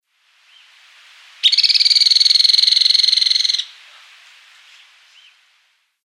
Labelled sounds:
Striped Woodpecker (Veniliornis lignarius)
- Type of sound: song
- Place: PN Conguillio, IX Region, Chile
- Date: 2003-02-19